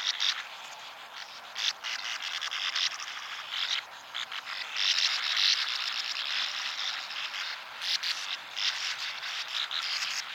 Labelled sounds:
Sand Martin (Riparia riparia)